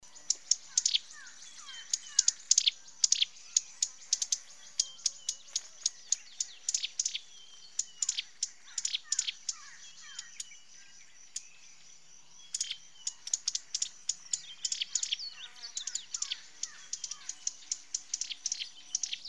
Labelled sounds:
Neddicky (Cisticola fulvicapilla)
- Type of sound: call
- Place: Kasisi Mission, Lusaka Province, Zambia
- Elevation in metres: 1100
- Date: 2021-12-27